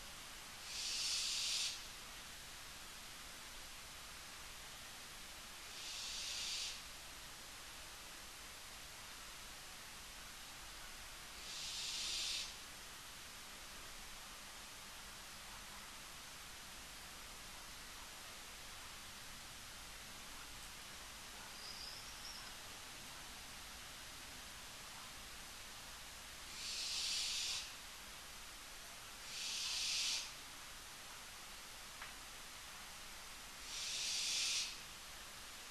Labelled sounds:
Western Barn Owl (Tyto alba)
- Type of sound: begging call